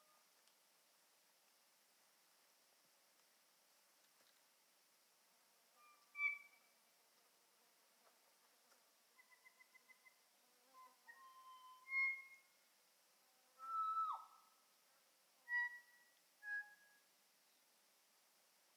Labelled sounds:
North Island Kokako (Callaeas wilsoni)
- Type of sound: song